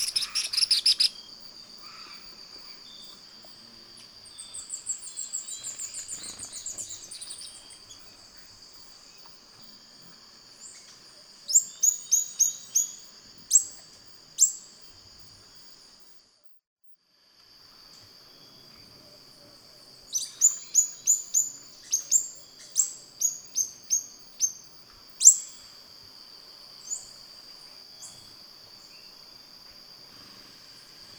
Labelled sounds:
Yellow-olive Flatbill (Tolmomyias sulphurescens)